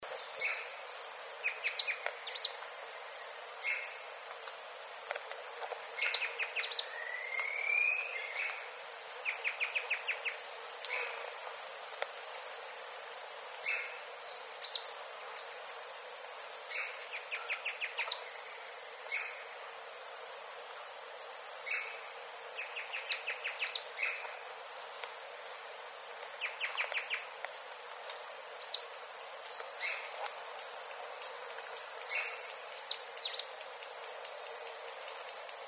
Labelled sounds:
Grey Elaenia (Myiopagis caniceps)
- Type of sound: call
- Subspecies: caniceps
- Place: Poço Preto trail, Iguaçu NP, Parana state, Brazil
- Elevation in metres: 200
- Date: 2011-02-17 11:05
- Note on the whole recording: Response to playback from the same pair as last cut about 8-12m up in subcanopy, with mixed-species flock. Both members of pair appeared to be white-bellied